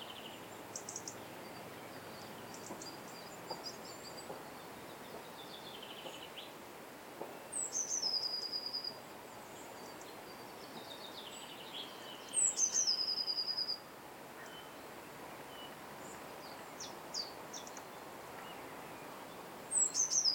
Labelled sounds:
Eurasian Blue Tit (Cyanistes caeruleus)